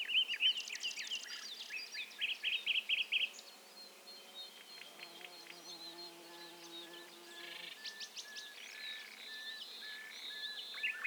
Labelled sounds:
Common Nightingale (Luscinia megarhynchos)
- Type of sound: song